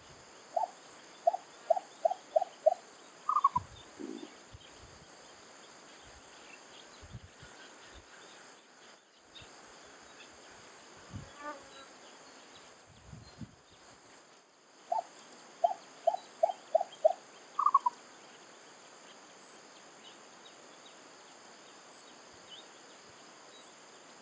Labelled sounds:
Lesser Coucal (Centropus bengalensis)
- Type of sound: song